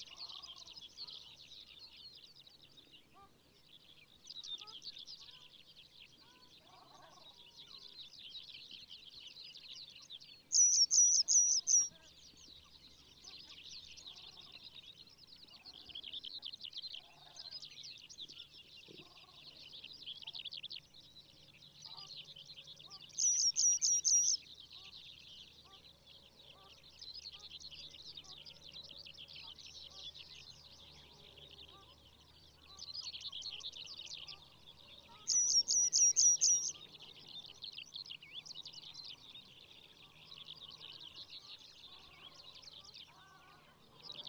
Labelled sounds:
Pallas's Reed Bunting (Emberiza pallasi)
- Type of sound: song